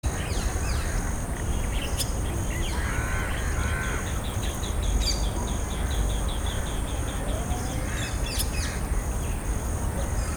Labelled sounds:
Asian Green Bee-eater (Merops orientalis)
- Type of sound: flight call
- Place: Bardez (near Calangute), North Goa, Goa, India
- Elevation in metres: 10
- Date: 2014-11-15 16:30